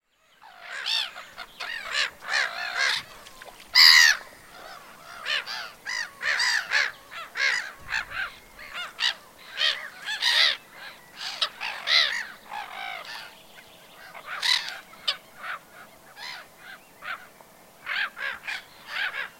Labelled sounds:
Black-headed Gull (Chroicocephalus ridibundus)
- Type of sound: call, flight call
- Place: Strömsinlahti, Helsinki, Uusimaa, Finland
- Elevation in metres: 0
- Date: 2020-04-11